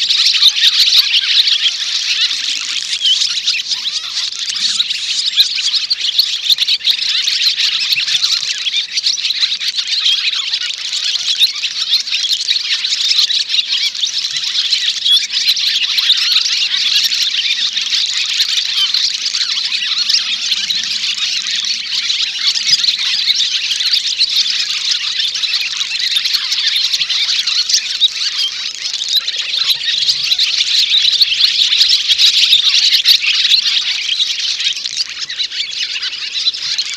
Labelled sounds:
Barn Swallow (Hirundo rustica)